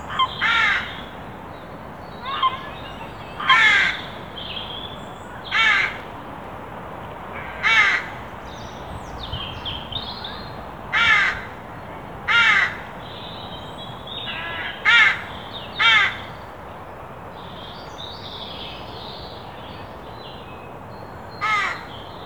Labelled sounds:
Rook (Corvus frugilegus)